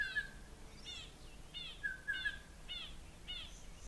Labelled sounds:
Acacia Pied Barbet (Tricholaema leucomelas)
- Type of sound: call
- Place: Graaff-Reinet, Western District, Eastern Cape, South Africa
- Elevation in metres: 950
- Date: 2017-04-25 16:30